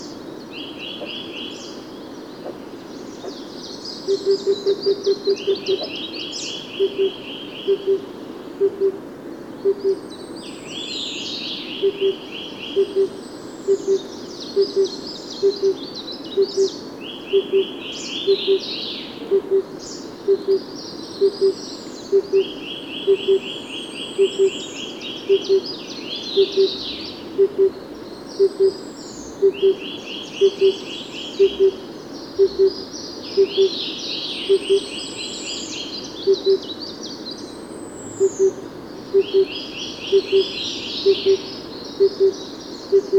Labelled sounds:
Oriental Cuckoo (Cuculus optatus)
- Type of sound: song
- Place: Bjelaja Uba, Kazakhstan
- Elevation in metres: 738
- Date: 2011-05-20 06:46
- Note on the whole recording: part 2